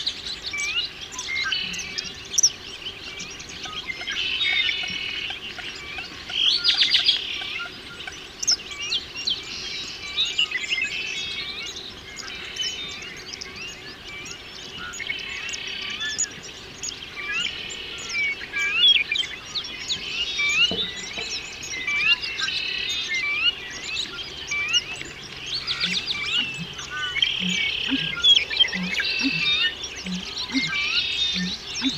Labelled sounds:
American Bittern (Botaurus lentiginosus)
- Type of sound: song